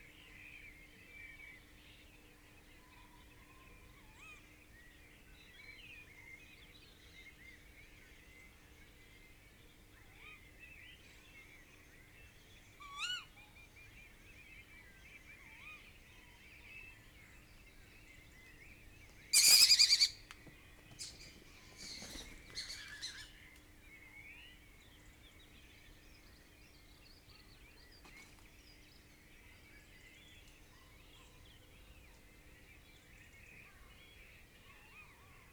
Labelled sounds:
Little Owl (Athene noctua)